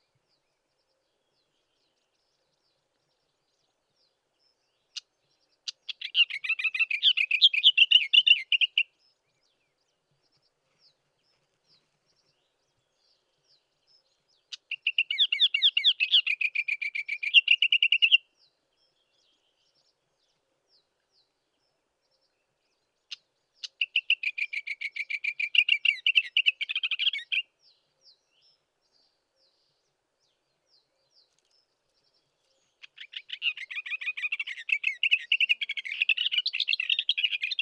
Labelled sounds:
Booted Warbler (Iduna caligata)
- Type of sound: song